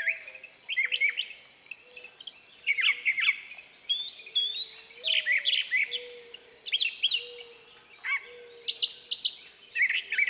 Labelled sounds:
Brown Thrasher (Toxostoma rufum)
- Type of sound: song